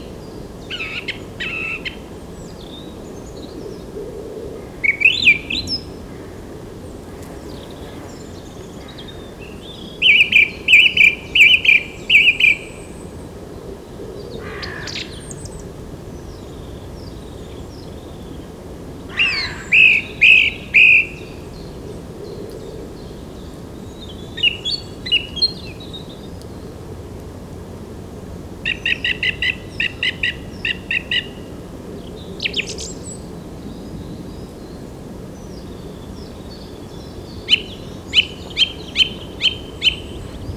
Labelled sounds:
Song Thrush (Turdus philomelos)
- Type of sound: song